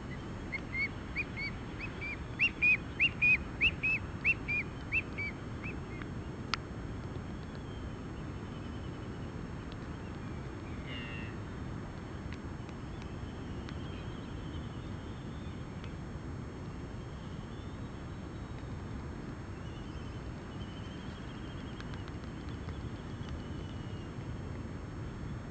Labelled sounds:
Black-footed Albatross (Phoebastria nigripes)
- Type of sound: call